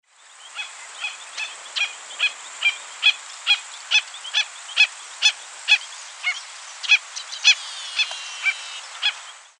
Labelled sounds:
Black-necked Stilt (Himantopus mexicanus)
- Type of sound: song
- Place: Las Totoras, Paraje Melilla, Montevideo, Uruguay
- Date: 2004-01-16